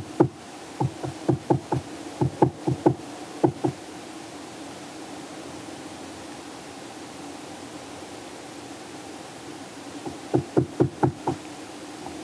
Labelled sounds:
Black Woodpecker (Dryocopus martius)
- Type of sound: drumming